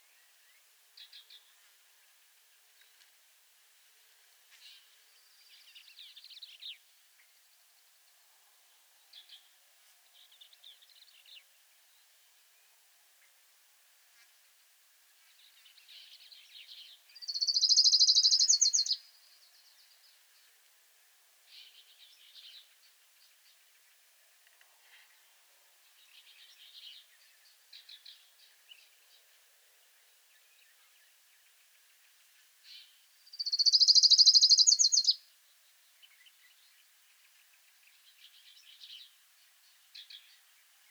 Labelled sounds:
Lucy's Warbler (Leiothlypis luciae)
- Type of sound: song